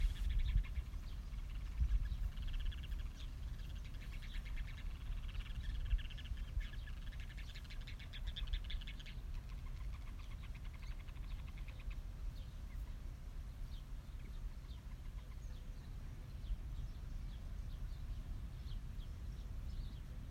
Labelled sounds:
Ruddy Turnstone (Arenaria interpres)
- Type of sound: call
- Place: Terceira Island (near Cabo da Praia), Açores, Portugal
- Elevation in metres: 10
- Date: 2019-08-12 10:30